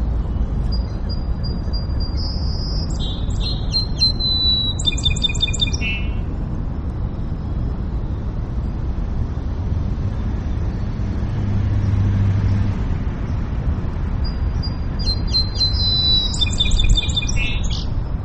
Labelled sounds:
Song Sparrow (Melospiza melodia)
- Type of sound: song